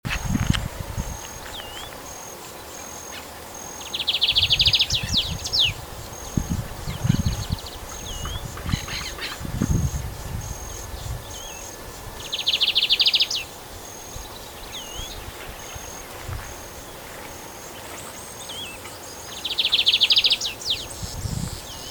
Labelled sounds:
Lined Seedeater (Sporophila lineola)
- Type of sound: song
- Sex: male
- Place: Lavras, Minas Gerais, Brazil
- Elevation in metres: 850
- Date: 2013-02-27 14:44